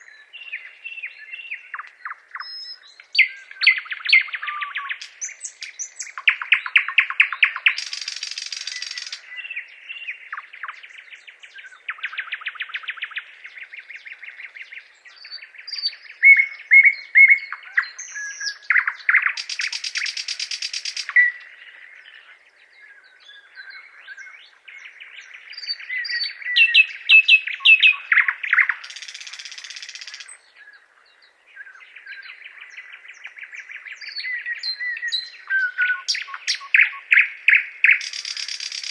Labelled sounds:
Thrush Nightingale (Luscinia luscinia)
- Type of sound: song